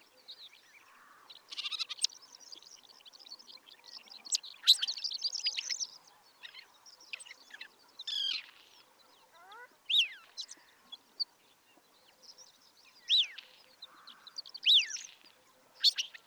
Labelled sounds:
Isabelline Wheatear (Oenanthe isabellina)
- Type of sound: song